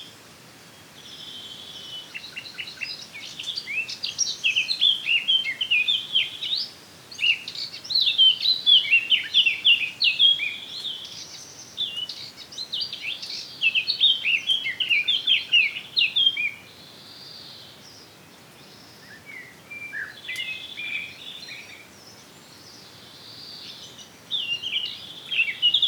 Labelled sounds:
Eurasian Blackcap (Sylvia atricapilla)
- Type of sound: song